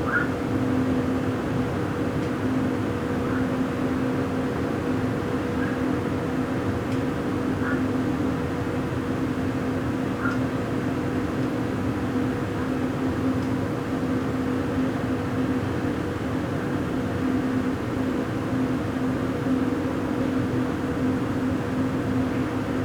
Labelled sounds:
Black-crowned Night Heron (Nycticorax nycticorax)
- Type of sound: nocturnal flight call